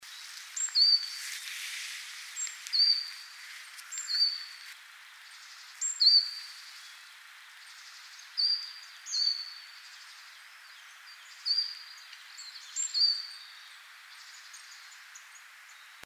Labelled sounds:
Great Tit (Parus major)
- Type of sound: call, song
- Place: Szczecin, West Pomerania, Poland
- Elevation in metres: 20
- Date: 2022-04-15 08:30